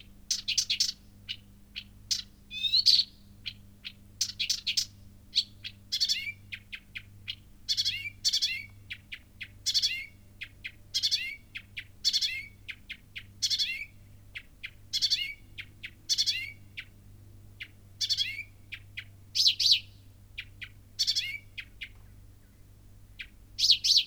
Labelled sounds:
Blyth's Reed Warbler (Acrocephalus dumetorum)